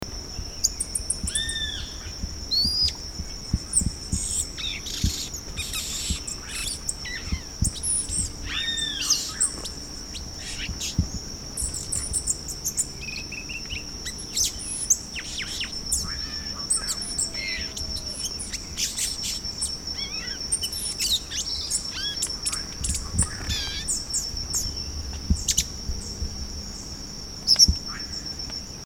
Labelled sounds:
Violaceous Euphonia (Euphonia violacea)
- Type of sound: song
- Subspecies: aurantiicollis
- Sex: male
- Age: adult
- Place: RPPN Estação Veracel, Porto Seguro-BA, Bahia, Brazil
- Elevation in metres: 80
- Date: 2022-07-01 07:00